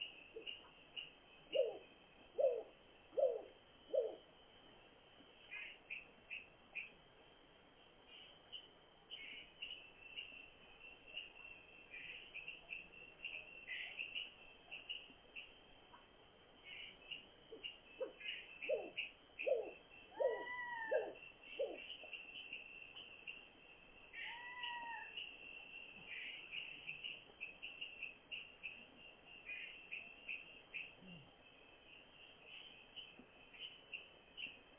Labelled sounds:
Mottled Owl (Strix virgata)
- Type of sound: song